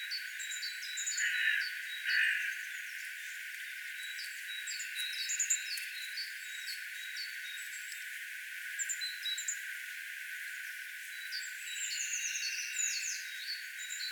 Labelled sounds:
Eurasian Treecreeper (Certhia familiaris)